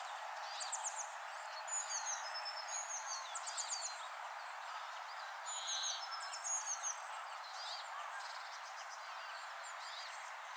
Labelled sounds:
Brambling (Fringilla montifringilla)
- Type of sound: call
- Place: Botanischer Garten, Frankfurt (Oder), Germany
- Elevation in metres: 40
- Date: 2024-03-26 07:21